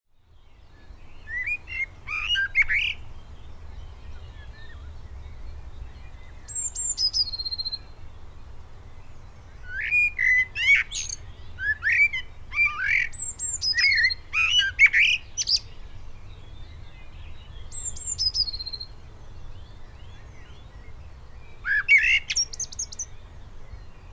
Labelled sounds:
Common Blackbird (Turdus merula)
- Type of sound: song
- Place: Margencel, Jouvernex (Haute-Savoie), France
- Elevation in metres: 460
- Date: 2013-05-09